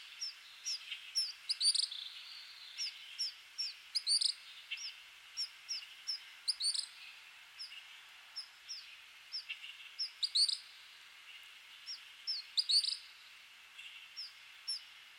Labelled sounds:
Grey Kingbird (Tyrannus dominicensis)
- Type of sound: call